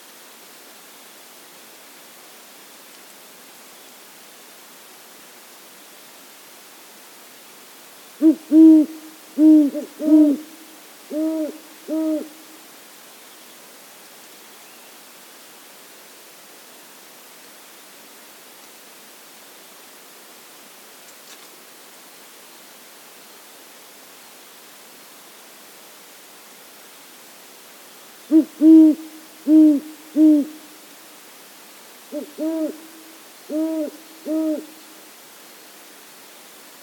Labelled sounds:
Great Horned Owl (Bubo virginianus)
- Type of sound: song